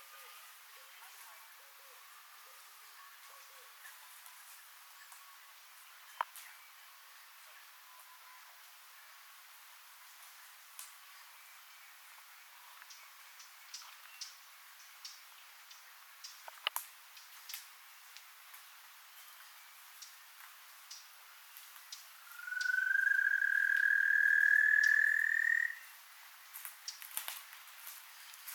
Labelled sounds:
Scaly-throated Honeyguide (Indicator variegatus)
- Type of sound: call